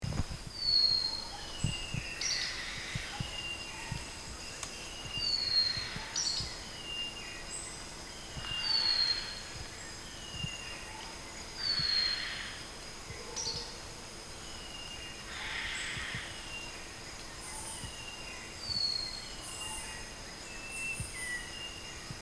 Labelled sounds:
Little Slaty Flycatcher (Ficedula basilanica)
- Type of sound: song
- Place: Mindanao; Zamboanga, Cabo Negro, Philippines
- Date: 2009-12-10
- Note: Previously published on AVoCet as AV8064. Certainty: 100%. ID determined by: seen. GPS: rough estimate; Cabo Negro not found